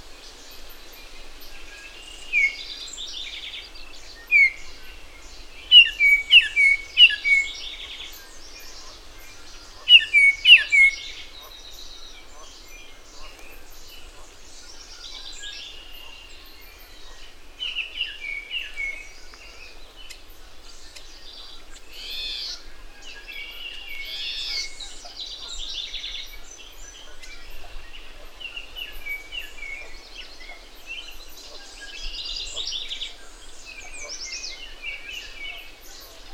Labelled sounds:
Baltimore Oriole (Icterus galbula)
- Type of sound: song